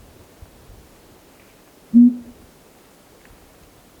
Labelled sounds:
Dusky Grouse (Dendragapus obscurus)
- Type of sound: toot
- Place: Oroville, Okanogan County, Washington, United States
- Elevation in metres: 1000
- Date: 2019-04-29 20:00
- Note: Most likely the same bird as XC470937